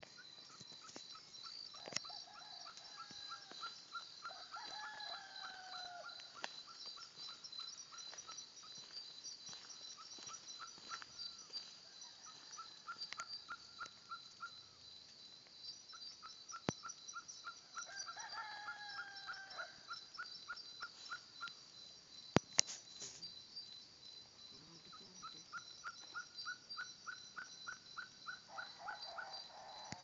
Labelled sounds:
Ferruginous Pygmy Owl (Glaucidium brasilianum)
- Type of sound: call
- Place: Singayta, San Blas, Nayarit, Mexico
- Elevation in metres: 10
- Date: 2015-01-02 12:08